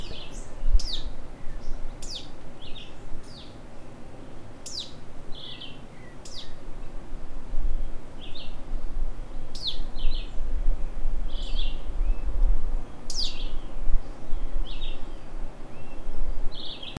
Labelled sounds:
Black-throated Antbird (Myrmophylax atrothorax)
- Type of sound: call
- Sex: male
- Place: Tangará da Serra, Campo Novo do Parecis, Mato Grosso, Brazil
- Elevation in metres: 300
- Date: 2015-10-05 07:30
- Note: Male (call record) with female inside a scrub at border of a fragment of gallery forest in a trasition area between 'Cerradão' (cerrado forest) and Amazon forest (Amazon forest enclave). South limit of Amazon forest. Approximately 50 meters from the river. Considered an adult by plumage